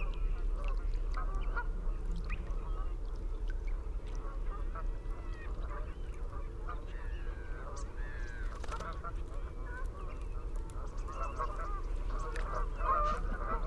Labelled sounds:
Canada Goose (Branta canadensis)
- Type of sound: call